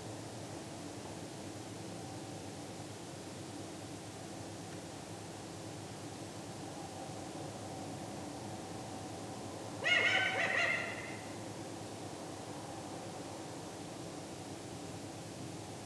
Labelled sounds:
Eurasian Eagle-Owl (Bubo bubo)
- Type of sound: call